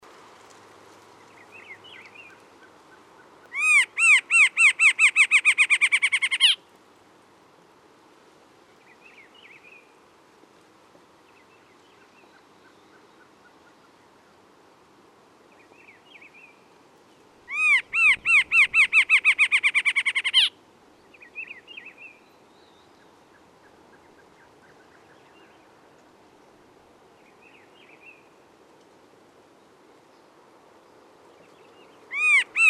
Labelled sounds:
Rufous-winged Antshrike (Thamnophilus torquatus)
- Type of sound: song
- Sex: male
- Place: Chapada do Araripe. National Forest above Barbalha, Brazil
- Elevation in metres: 440
- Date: 2001-11-15 07:18